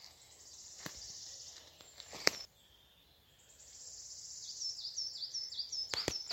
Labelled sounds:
Wood Warbler (Phylloscopus sibilatrix)
- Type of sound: song
- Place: Gmina Chrzanów (near Płaza), Powiat chrzanowski, Małopolskie, Poland
- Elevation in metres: 360
- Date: 2021-05-23 12:24